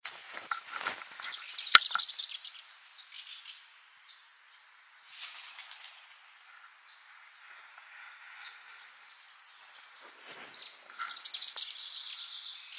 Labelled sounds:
Black-throated Flowerpiercer (Diglossa brunneiventris)
- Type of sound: song
- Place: Taquile, Puno Region, Peru
- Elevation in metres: 4000
- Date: 2013-08-05 06:25